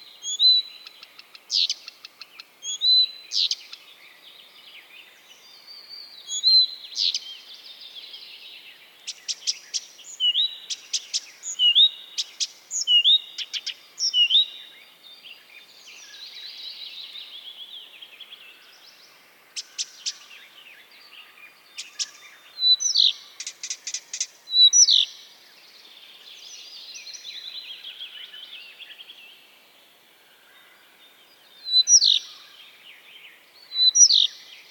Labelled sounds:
Blyth's Reed Warbler (Acrocephalus dumetorum)
- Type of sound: song